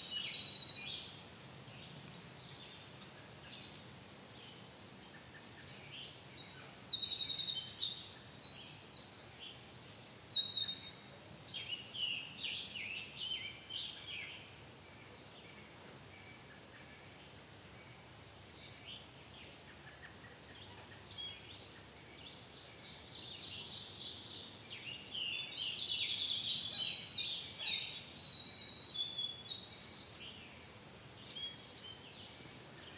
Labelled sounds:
Winter Wren (Troglodytes hiemalis)
- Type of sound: song